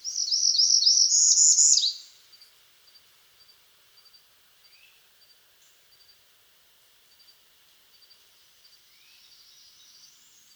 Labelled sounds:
Northern Parula (Setophaga americana)
- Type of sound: song